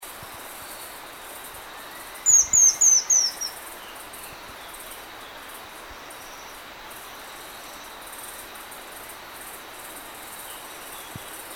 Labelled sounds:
Pin-tailed Manakin (Ilicura militaris)
- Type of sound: song
- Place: Boa Nova, Wet Forest, state of Bahia, Brazil
- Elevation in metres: 750
- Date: 2008-04-06 17:00